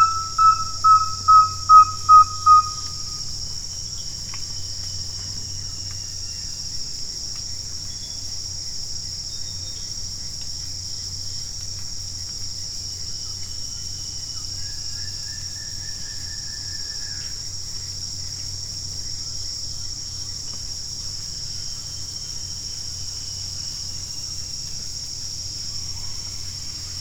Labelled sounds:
Rusty-belted Tapaculo (Liosceles thoracicus)
- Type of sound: song